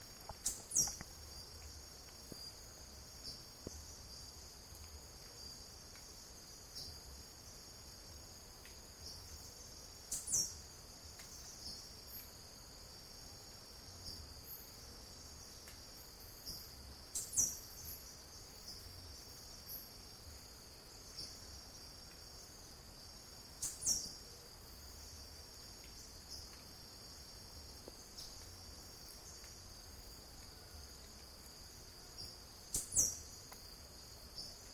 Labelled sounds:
Chestnut-capped Warbler (Basileuterus delattrii)
- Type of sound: call
- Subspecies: delattrii
- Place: Parque Nacional El Imposible, Ahuachapan, El Salvador
- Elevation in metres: 830
- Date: 2010-08-31 7:41
- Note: typical call while foraging